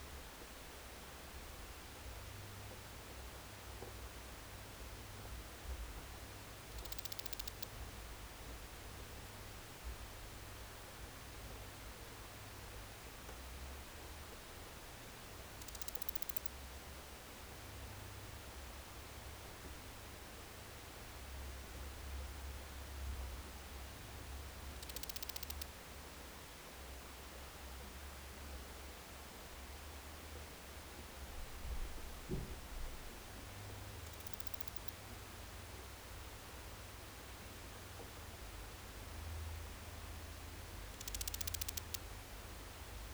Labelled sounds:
Andros Bright Bush-cricket (Poecilimon klausgerhardi)
- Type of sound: calling song